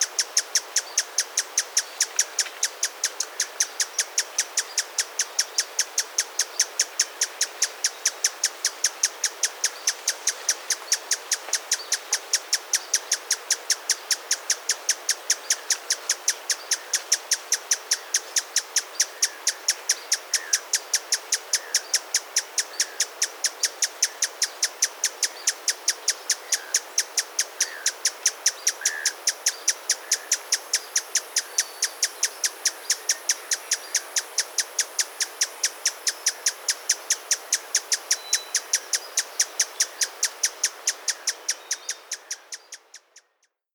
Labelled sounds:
Rufous-tailed Hummingbird (Amazilia tzacatl)
- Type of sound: song